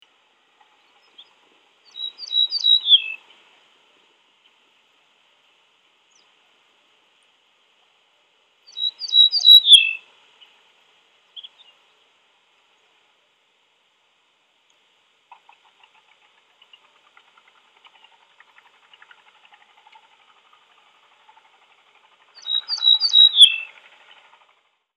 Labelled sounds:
Ortolan Bunting (Emberiza hortulana)
- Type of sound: Song
- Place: Kalawu Tekele, Altai mountains, Xinjiang province, China
- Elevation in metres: 1300
- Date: 2011-05-18 15:00
- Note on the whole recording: Same male using slighly different song motifs